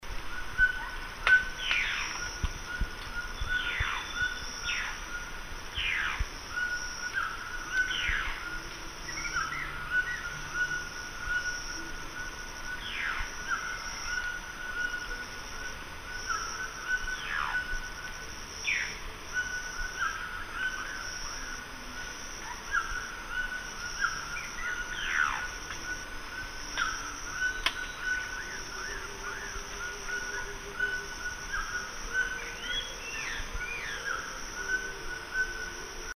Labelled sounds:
Reddish-winged Bare-eye (Phlegopsis erythroptera)
- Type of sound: call, song
- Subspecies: ustulata
- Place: Careiro, Amazonas, Brazil
- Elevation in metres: 40
- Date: 2012-11-01 08:30